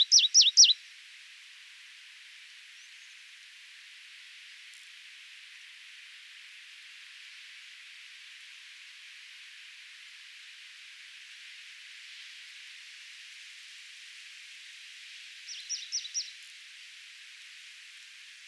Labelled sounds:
Dusky Warbler (Phylloscopus fuscatus)
- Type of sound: song